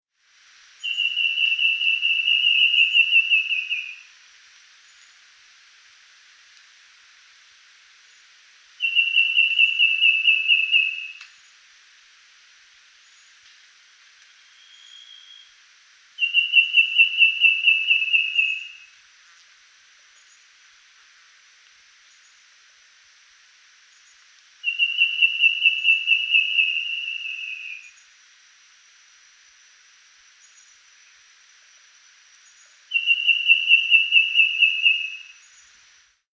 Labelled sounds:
Allpahuayo Antbird (Percnostola arenarum)
- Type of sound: song
- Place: Allpahuayo - Mishana Reserve, Loreto, Peru
- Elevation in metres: 120
- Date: 2010-07-20 7:00